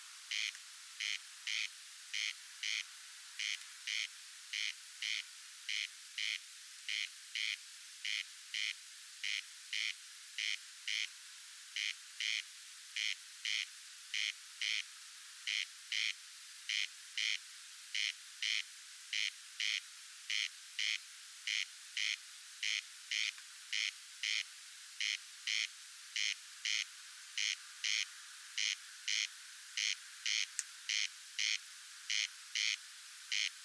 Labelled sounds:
Corn Crake (Crex crex)
- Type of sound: song